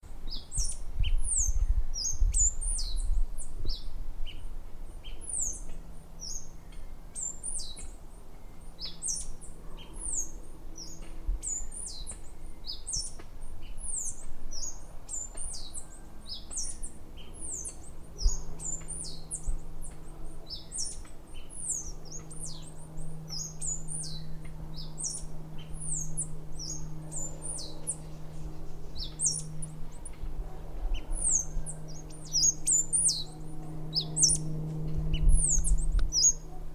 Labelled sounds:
Grey-browed Brushfinch (Arremon assimilis)
- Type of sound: call, song
- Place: Floresta de la sabana, Cerros de Torca, La Calera, Cundinamarca, Colombia
- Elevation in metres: 3100
- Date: 2017-12-20 08:07